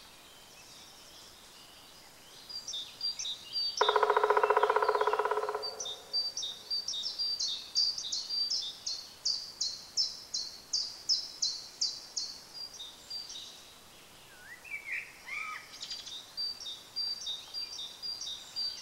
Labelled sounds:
Black Woodpecker (Dryocopus martius)